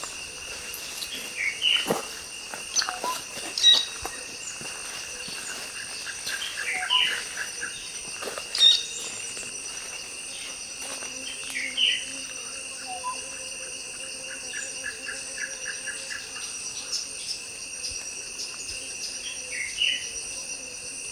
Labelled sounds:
Fanti Drongo (Dicrurus atactus)
- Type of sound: masl approx call
- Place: Nsuta Forest, Ghana
- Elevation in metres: 60
- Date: 2021-11-06 07:30